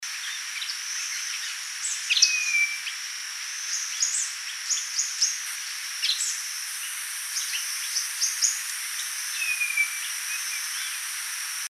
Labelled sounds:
Visayan Babbler (Sterrhoptilus nigrocapitatus)
- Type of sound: call
- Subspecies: nigrocapitatus
- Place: nr Milan waterfall, Taft, Samar NP, Eastern Visayas, Philippines
- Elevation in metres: 130
- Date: 2020-02-22 11:52
- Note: Calls at 2s and 6s